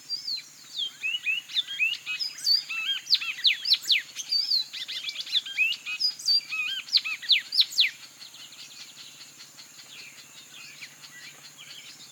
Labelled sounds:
Large-billed Seed Finch (Sporophila crassirostris)
- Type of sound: song